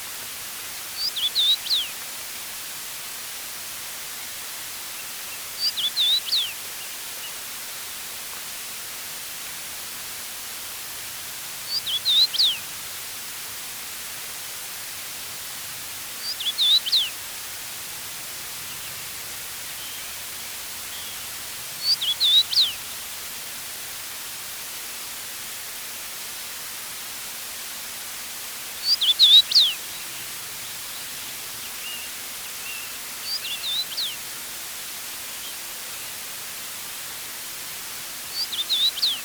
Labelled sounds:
Common Rosefinch (Carpodacus erythrinus)
- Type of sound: song